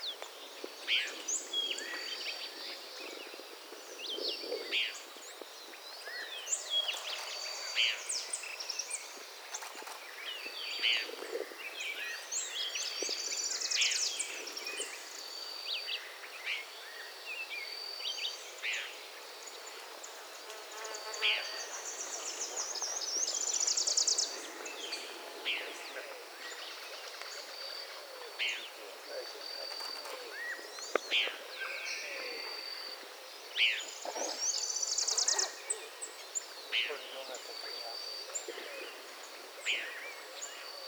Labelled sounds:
Lesser Elaenia (Elaenia chiriquensis)
- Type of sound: call, song
- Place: Between Apolo and Aten, Bolivia
- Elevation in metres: 1500
- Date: 2017-11-19 07:30
- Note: Between Apolo and Aten somewhere. Bird perched in top op tree in remnant humid forest patch. "Large pale flycatcher", with Elaenia call. Photos show a strange bird with a cuckoo-like bill but impression in the field was of flycatcher, according to my remakrs in the microphone. High-pass 400Hz. 95% certainty, ID Dan Lane & Hector Slongo